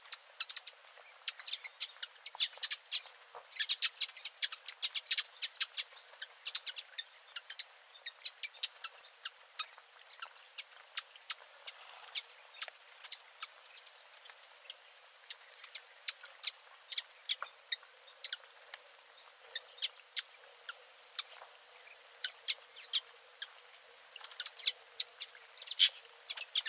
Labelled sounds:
Black-headed Weaver (Ploceus melanocephalus)